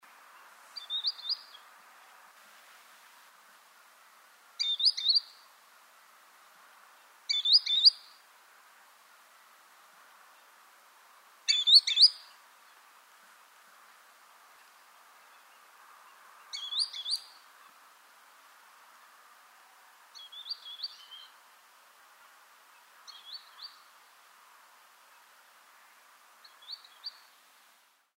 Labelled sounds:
Green Sandpiper (Tringa ochropus)
- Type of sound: flight call
- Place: Drooggemaakte Grote Polder, Stompwijk, ZH, Netherlands
- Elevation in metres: -5
- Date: 2012-08-12 06:35
- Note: Migrating bird flying low overhead. [52.088, 4.459]